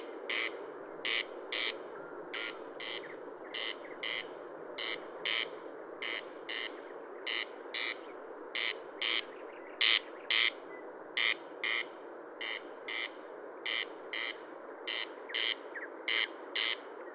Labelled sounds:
Corn Crake (Crex crex)
- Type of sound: song